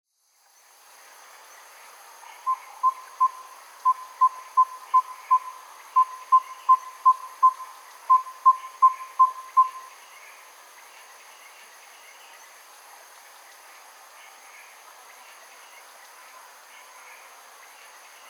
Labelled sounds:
Yellow-rumped Tinkerbird (Pogoniulus bilineatus)
- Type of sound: song
- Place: Ruhija, Bwindi Impenetrable Forest, Kisoro, Western Region, Uganda
- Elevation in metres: 2400
- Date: 2015-02-25 14:23
- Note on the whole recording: Same individual as in XC234857. Habitat: primary montane forest